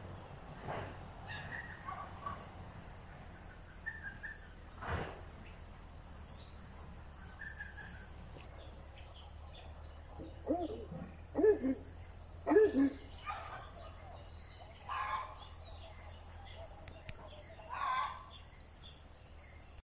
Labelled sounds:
Horned Screamer (Anhima cornuta)
- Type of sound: song